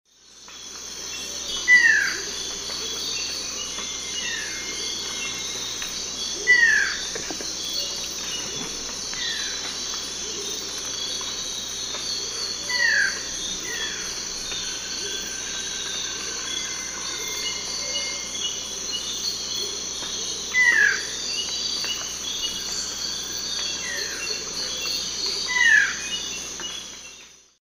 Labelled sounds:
Plain-winged Antshrike (Thamnophilus schistaceus)
- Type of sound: call
- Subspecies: capitalis
- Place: Sucumbíos: 'La Selva Jungle Lodge', n bank Río Napo, Ecuador
- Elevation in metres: 220